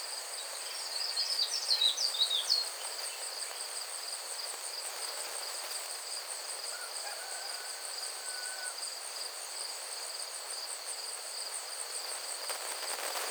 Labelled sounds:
Green Crombec (Sylvietta virens)
- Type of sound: song
- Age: adult
- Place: Varela, São Domingos, Cacheu, Guinea-Bissau
- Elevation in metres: 20
- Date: 2023-06-19 07:30